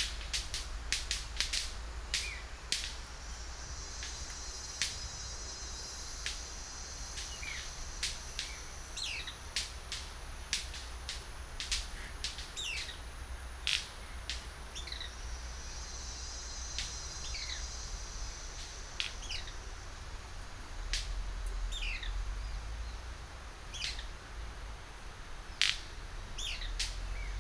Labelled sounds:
Golden-collared Manakin (Manacus vitellinus)